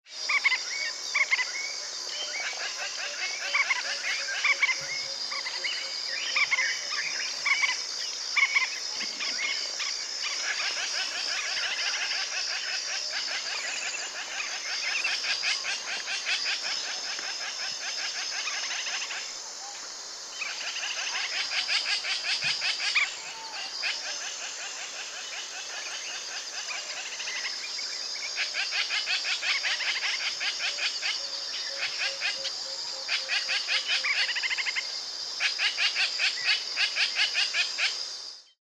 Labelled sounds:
Black-collared Bulbul (Neolestes torquatus)
- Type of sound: call
- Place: Kalwelwa area, Mwinilunga, North-Western province, Zambia
- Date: 2019-09-19 17:30